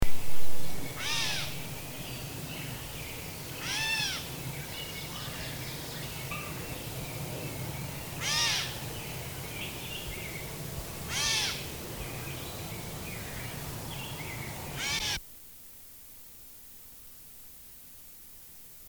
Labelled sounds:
Grey Catbird (Dumetella carolinensis)
- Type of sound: call
- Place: Watts Flats WMA, Town of Harmony (near Ashville), Chautauqua County, New York, United States
- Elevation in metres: 440
- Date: 2016-06-22 07:11
- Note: 10db boost used, no filtering or interval shortening